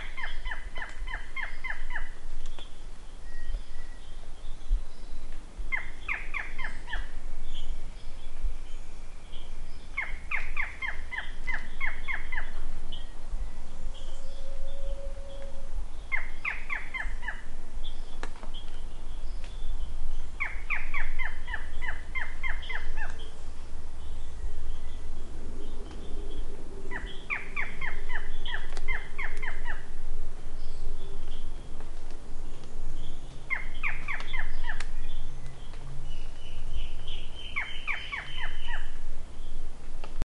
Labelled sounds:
Barred Forest Falcon (Micrastur ruficollis)
- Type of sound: call